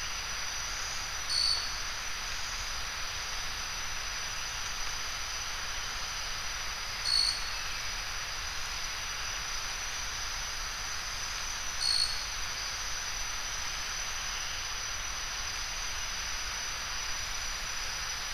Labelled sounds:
Short-tailed Pygmy Tyrant (Myiornis ecaudatus)